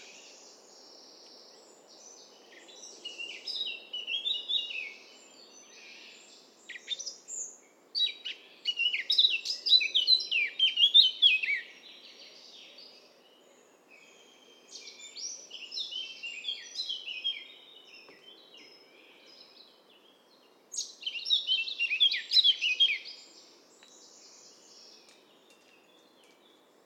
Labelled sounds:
Eurasian Blackcap (Sylvia atricapilla)
- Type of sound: song